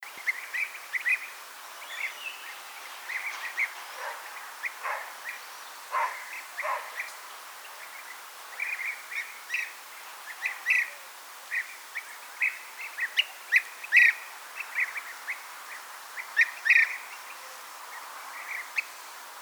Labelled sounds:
European Bee-eater (Merops apiaster)
- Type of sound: call
- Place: Pont-Saint-Esprit, Gard, Occitanie, France
- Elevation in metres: 80
- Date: 2017-08-03 17:00